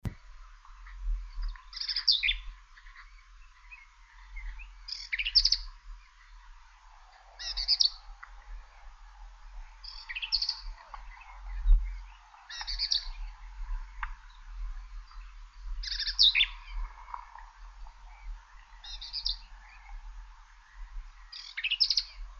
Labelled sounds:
Black-capped Vireo (Vireo atricapilla)
- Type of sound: song
- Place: Villaldama, Nuevo León, Mexico
- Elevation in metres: 950
- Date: 2004-06-20 10:00